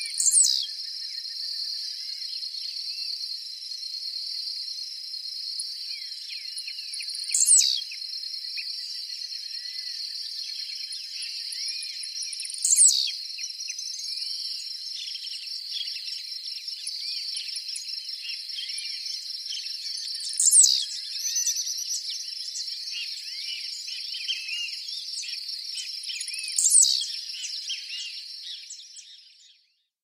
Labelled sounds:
Blue-black Grassquit (Volatinia jacarina)
- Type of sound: song